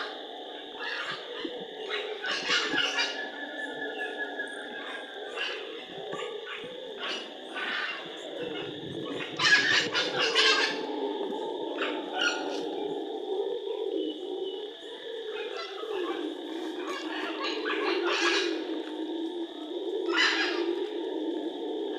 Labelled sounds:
Blue-and-yellow Macaw (Ara ararauna)
- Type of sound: call